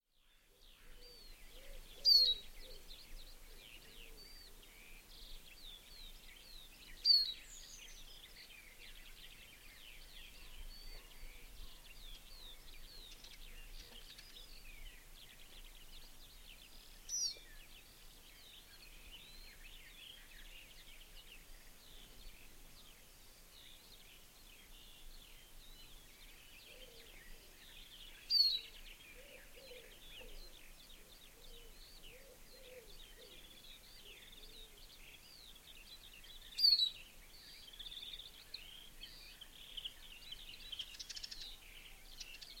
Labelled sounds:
Eurasian Siskin (Spinus spinus)
- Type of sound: call
- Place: Järveküla, Tarvastu Parish, Viljandi County, Estonia
- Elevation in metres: 50
- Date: 2017-07-09 07:00